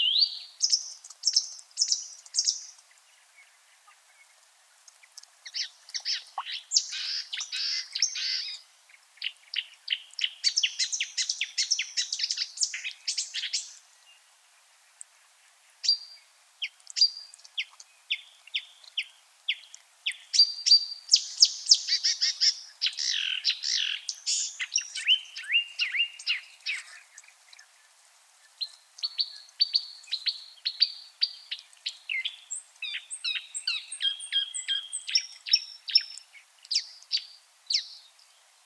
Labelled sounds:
Marsh Warbler (Acrocephalus palustris)
- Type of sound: song